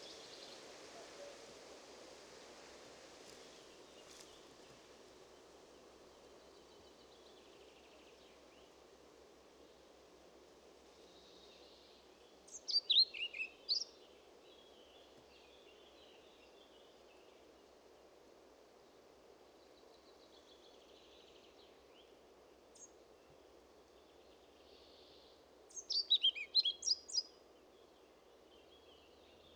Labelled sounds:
European Pied Flycatcher (Ficedula hypoleuca)
- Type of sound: song